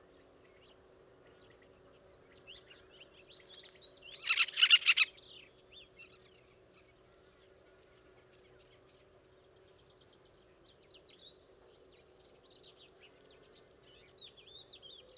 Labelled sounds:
Great Spotted Cuckoo (Clamator glandarius)